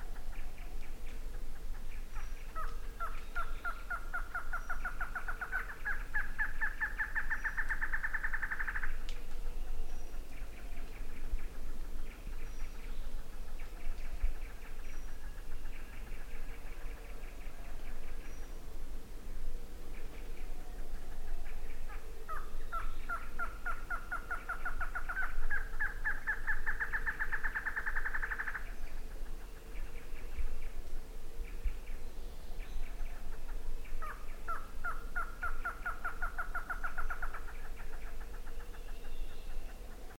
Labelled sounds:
Natterer's Slaty Antshrike (Thamnophilus stictocephalus)
- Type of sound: song